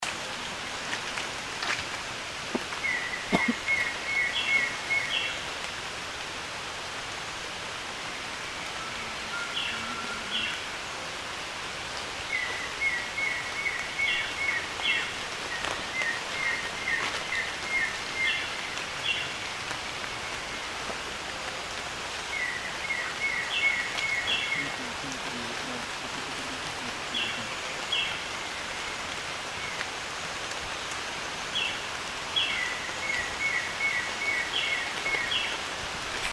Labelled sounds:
White-shouldered Antbird (Percnostola melanoceps)
- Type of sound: song
- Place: El Diamante de las Aguas, San José del Guaviare, Guaviare, Colombia
- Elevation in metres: 220
- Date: 2013-08-01 07:00